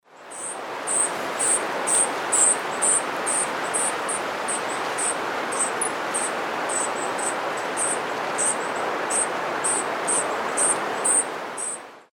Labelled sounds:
Slaty Brushfinch (Atlapetes schistaceus)
- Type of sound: begging call
- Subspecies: schistaceus
- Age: juvenile
- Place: Napo: Guango Lodge', Ecuador
- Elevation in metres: 2700